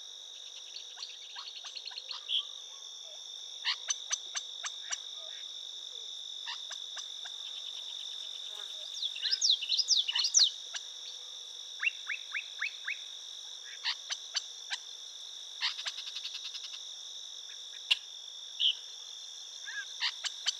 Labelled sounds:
Common Yellowthroat (Geothlypis trichas)
- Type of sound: song